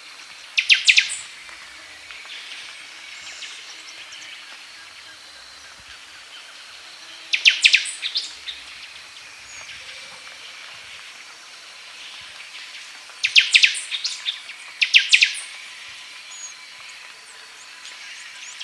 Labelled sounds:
Buffy-fronted Seedeater (Sporophila frontalis)
- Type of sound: song